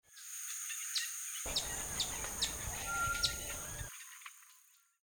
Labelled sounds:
Plain-capped Starthroat (Heliomaster constantii)
- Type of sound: flight call
- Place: Bagaces, Provincia de Guanacaste, Costa Rica
- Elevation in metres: 10
- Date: 2022-09-20 06:30